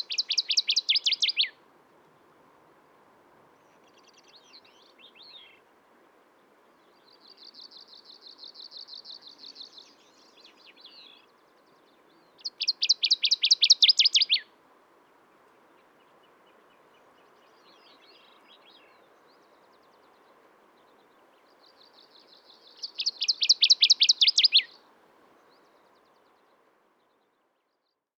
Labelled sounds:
Northern Waterthrush (Parkesia noveboracensis)
- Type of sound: song